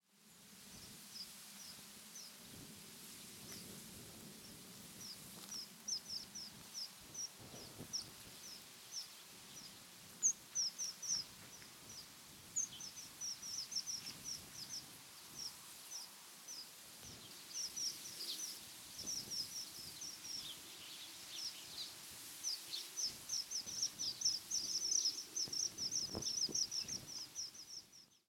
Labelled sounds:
Red Avadavat (Amandava amandava)
- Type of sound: flight call
- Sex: female, male
- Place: Couço, Coruche, Santarém District, Portugal
- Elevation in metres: 30
- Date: 2021-12-11 12:30